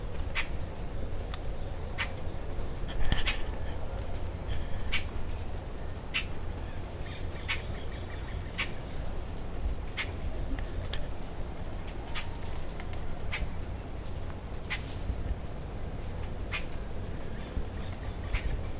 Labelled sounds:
Siberian Rubythroat (Calliope calliope)
- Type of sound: call
- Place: Kaziranga National Park, Assam (tea plantation), India
- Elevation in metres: 110
- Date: 2010-12-16 05:30